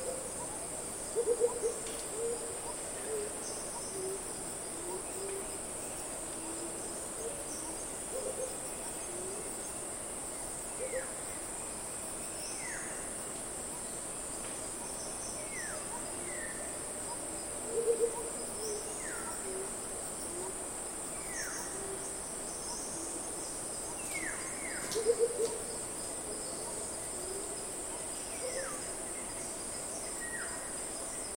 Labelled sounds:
Black-faced Coucal (Centropus melanops)
- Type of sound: song